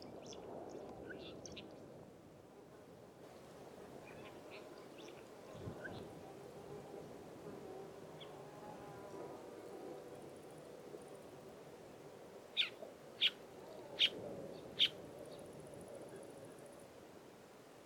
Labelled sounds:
Red-headed Finch (Amadina erythrocephala)
- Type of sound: song
- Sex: male
- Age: adult
- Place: Makana Local Municipality, Western District, Eastern Cape, South Africa
- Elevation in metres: 600
- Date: 2021-04-03 11:30
- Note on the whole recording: Male bird singing and displaying from the top of a small tree surrounded by grasslands in late summer. The recording is very faint because the bird was far and it was windy but the twizzling sound can be heard if you listen carefully